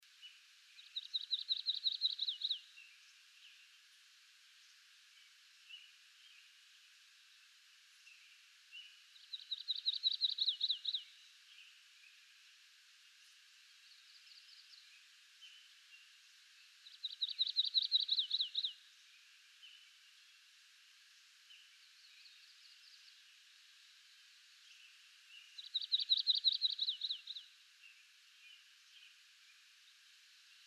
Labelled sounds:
Audubon's Warbler (Setophaga auduboni)
- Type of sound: song
- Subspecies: auduboni
- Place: Provo River Valley, Wasatch County, Utah, United States
- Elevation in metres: 2400
- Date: 2018-06-17 04:26